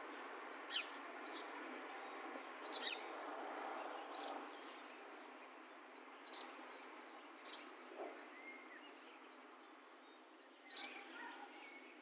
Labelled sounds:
House Sparrow (Passer domesticus)